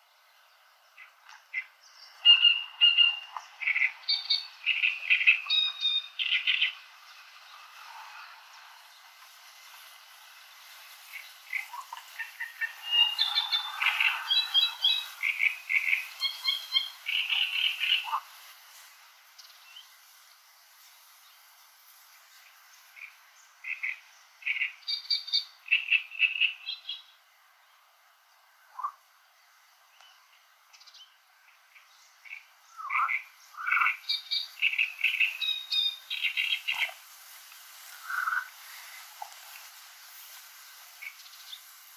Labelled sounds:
Great Reed Warbler (Acrocephalus arundinaceus)
- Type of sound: song